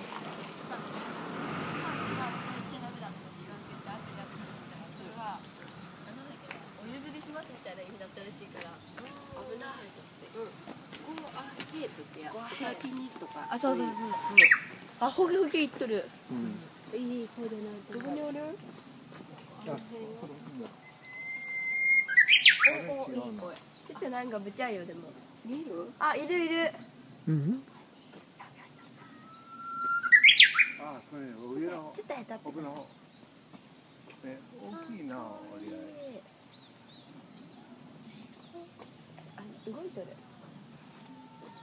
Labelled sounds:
Japanese Bush Warbler (Horornis diphone)
- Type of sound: song